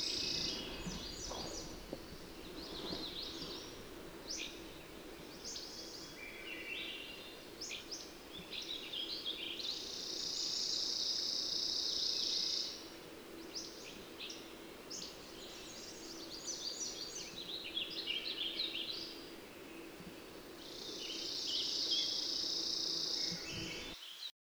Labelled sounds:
Chipping Sparrow (Spizella passerina)
- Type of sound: song